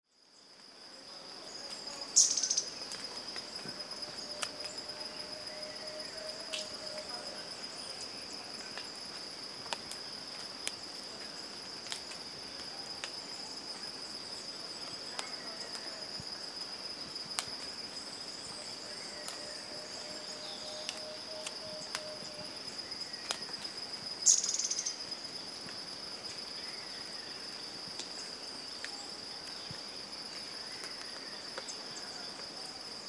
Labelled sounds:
Cinnamon Flycatcher (Pyrrhomyias cinnamomeus)
- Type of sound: song
- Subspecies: pyrrhopterus
- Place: ACP Amuicha Entza, Zamora, Zamora Chinchipe, Ecuador
- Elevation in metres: 1700
- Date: 2013-12-21 07:30